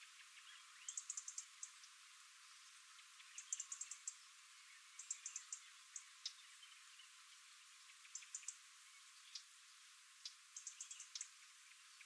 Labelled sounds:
European Robin (Erithacus rubecula)
- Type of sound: call